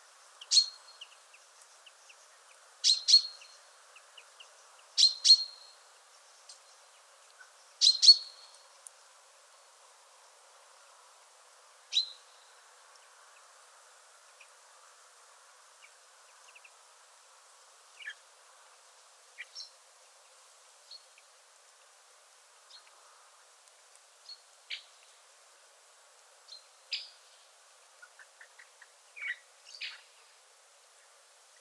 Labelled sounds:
Great Grey Shrike (Lanius excubitor)